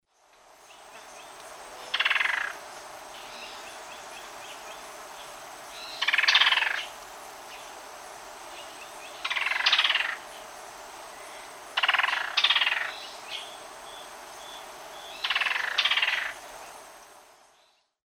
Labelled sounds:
Slaty Spinetail (Synallaxis brachyura)
- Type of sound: duet
- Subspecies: chapmani
- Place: Esmeraldas: Playa de Oro, village and vicinity, Río Santiago, Ecuador
- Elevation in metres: 60
- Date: 1996-06-24